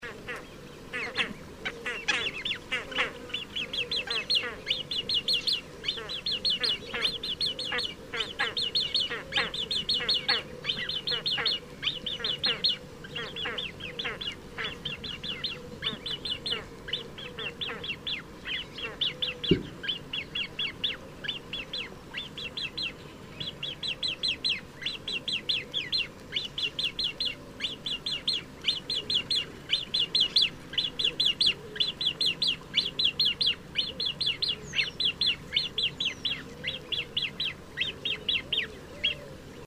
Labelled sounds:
Great Crested Grebe (Podiceps cristatus)
- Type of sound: begging call, call
- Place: Estany d'Ivars-Vilasana, El Pla d'Urgell, Catalunya, Spain
- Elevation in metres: 240
- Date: 2015-07-23 10:40